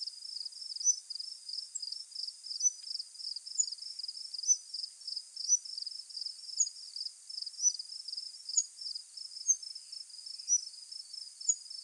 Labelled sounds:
Blue-throated Mountaingem (Lampornis clemenciae)
- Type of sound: song